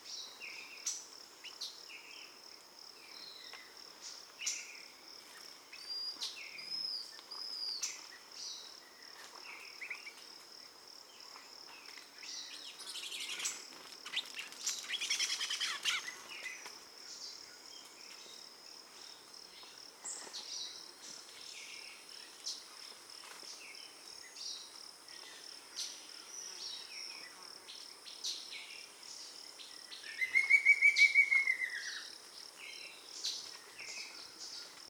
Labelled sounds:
Spot-breasted Antvireo (Dysithamnus stictothorax)